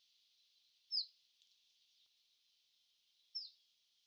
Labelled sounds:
Iberian Chiffchaff (Phylloscopus ibericus)
- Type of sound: call
- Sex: male
- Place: Stadtwaldsee, Bremen, Germany
- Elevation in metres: 0
- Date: 2020-04-24 15:30
- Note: Recorded with Iphone. High passed Filter 3kHz, Low passed Filter 6,3kHz. Noice supression 9db